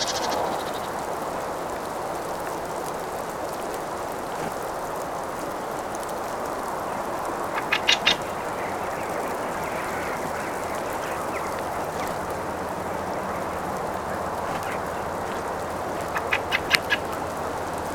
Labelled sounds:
Fieldfare (Turdus pilaris)
- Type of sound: call